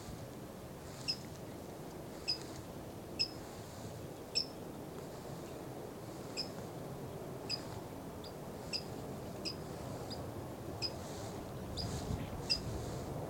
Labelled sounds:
Solitary Sandpiper (Tringa solitaria)
- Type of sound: call